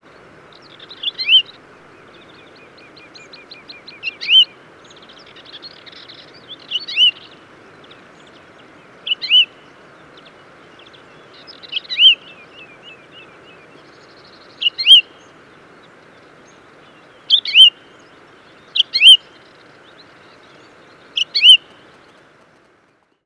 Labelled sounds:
Woodlark (Lullula arborea)
- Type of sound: call
- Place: Arribes del Duero, Miranda, Spain
- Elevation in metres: 650
- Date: 2013-03-31 11:33